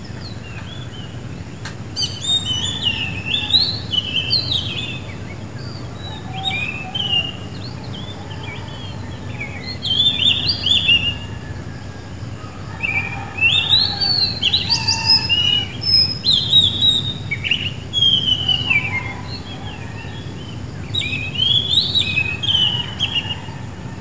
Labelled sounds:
Philippine Magpie-Robin (Copsychus mindanensis)